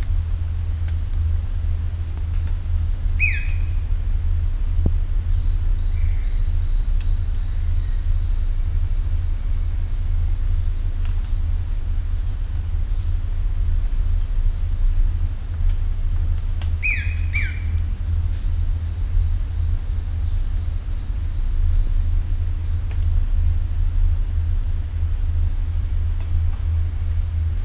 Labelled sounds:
Brownish Twistwing (Cnipodectes subbrunneus)
- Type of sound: song